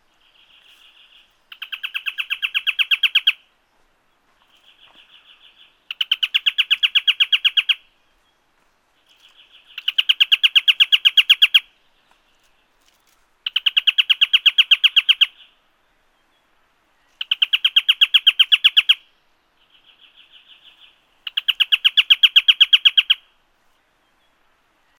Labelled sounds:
Ochre-flanked Tapaculo (Eugralla paradoxa)
- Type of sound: song